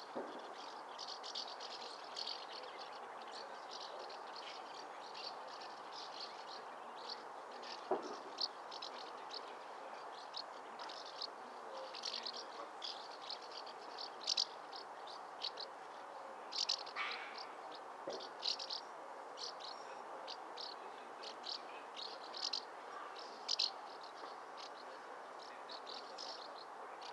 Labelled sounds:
Common House Martin (Delichon urbicum)
- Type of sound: flight call